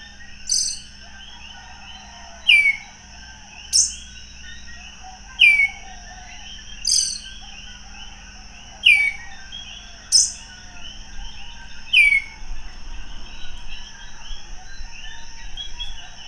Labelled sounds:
Red-legged Thrush (Turdus plumbeus)
- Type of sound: song